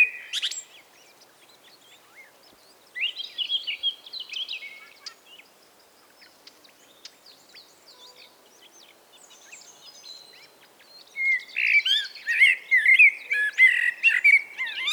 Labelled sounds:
Common Blackbird (Turdus merula)
- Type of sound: song